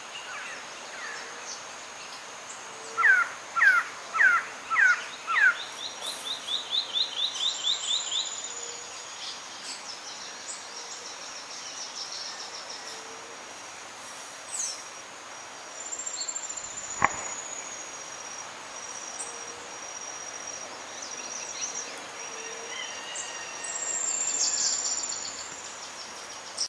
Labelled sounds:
Olivaceous Piculet (Picumnus olivaceus)
- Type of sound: song